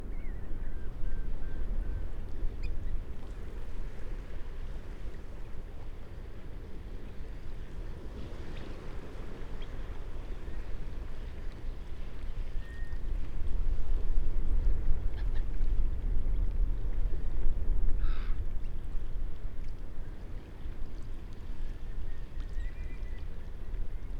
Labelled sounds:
Sanderling (Calidris alba)
- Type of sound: call
- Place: Amble, Northumberland, England, United Kingdom
- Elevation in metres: 0
- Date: 2016-11-14 08:17
- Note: Sanderling calls ... not filtered ... parabolic ... background noise